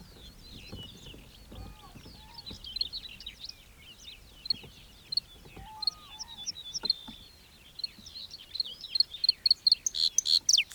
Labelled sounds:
Bluethroat (Luscinia svecica)
- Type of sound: song